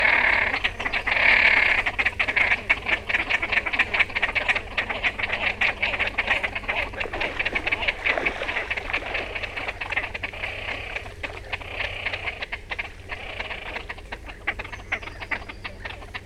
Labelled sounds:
Great Crested Grebe (Podiceps cristatus)
- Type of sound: song
- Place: Sundbyviken, Trögden, Uppland, Sweden
- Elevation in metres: 0
- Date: 2017-04-19 08:13